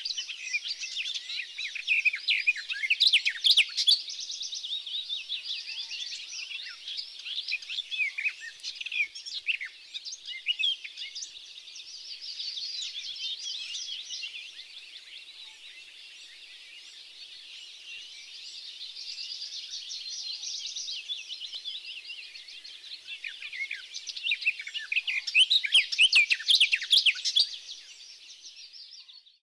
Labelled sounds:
Garden Warbler (Sylvia borin)
- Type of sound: song